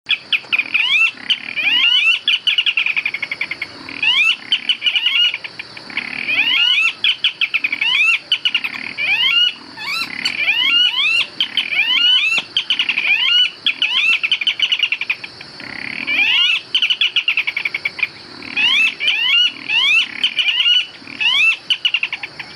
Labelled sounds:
Blackish Rail (Pardirallus nigricans)
- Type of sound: song
- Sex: female, male
- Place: Piscicultura - Goiânia, Goiânia, Goiás, Brazil
- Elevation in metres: 700
- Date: 2017-09-29 07:24